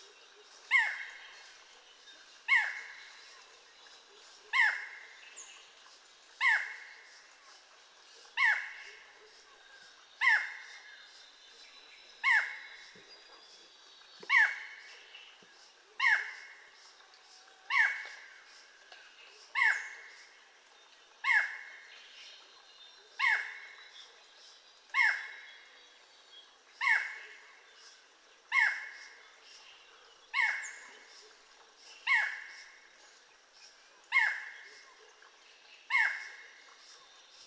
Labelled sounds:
Barred Forest Falcon (Micrastur ruficollis)
- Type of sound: song